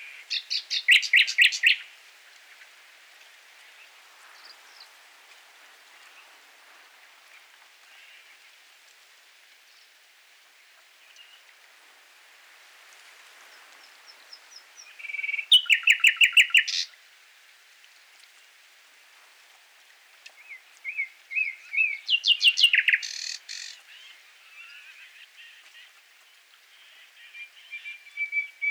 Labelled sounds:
Common Nightingale (Luscinia megarhynchos)
- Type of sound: song